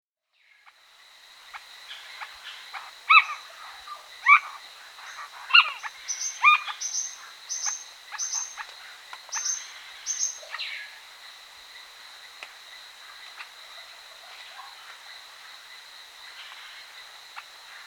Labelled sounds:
Plain-crowned Spinetail (Synallaxis gujanensis)
- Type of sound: song
- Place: Explornapo, Loreto, Peru
- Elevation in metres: 120
- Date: 2010-07-26 15:00